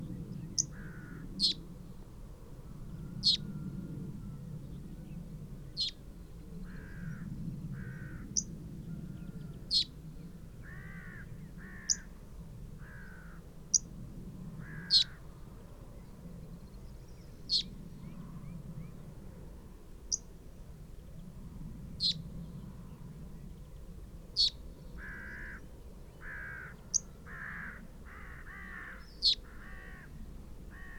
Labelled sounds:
Corn Bunting (Emberiza calandra)
- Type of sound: call
- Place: Ryedale District (near West Lutton), North Yorkshire, England, United Kingdom
- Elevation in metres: 110
- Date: 2015-07-15 07:07